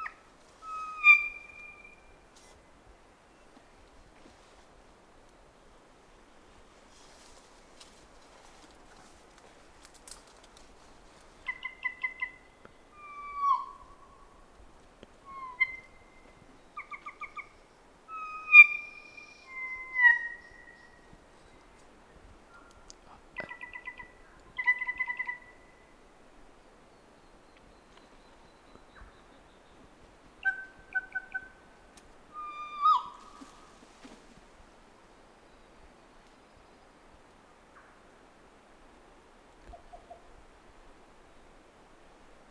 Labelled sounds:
North Island Kokako (Callaeas wilsoni)